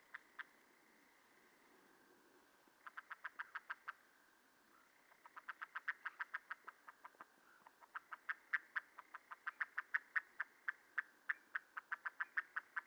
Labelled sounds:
European Nightjar (Caprimulgus europaeus)
- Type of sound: alarm call